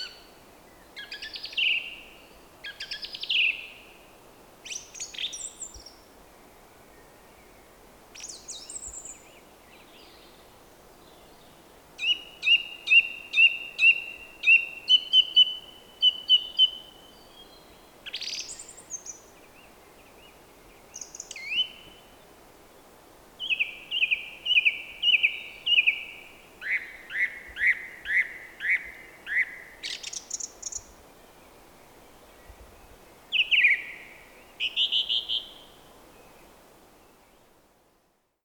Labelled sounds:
Song Thrush (Turdus philomelos)
- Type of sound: song